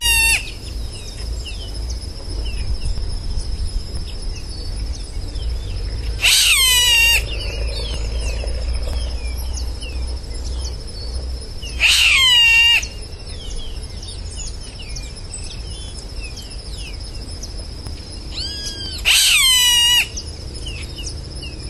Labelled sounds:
Roadside Hawk (Rupornis magnirostris)
- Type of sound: song
- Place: Concordia, Entre Ríos, Argentina
- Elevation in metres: 30
- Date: 2012-05-10 10:00